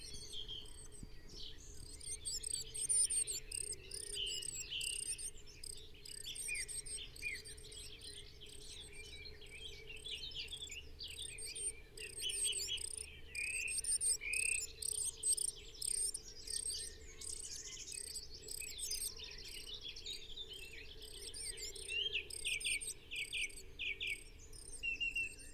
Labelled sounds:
Coal Tit (Periparus ater)
- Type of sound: call
- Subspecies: britannicus
- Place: Ryedale District, (near West Lutton), North Yorkshire, England, United Kingdom
- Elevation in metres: 90
- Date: 2019-04-23 05:19
- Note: Coal tit call ... not filtered ... parabolic ... background noise ... recorded close to nest site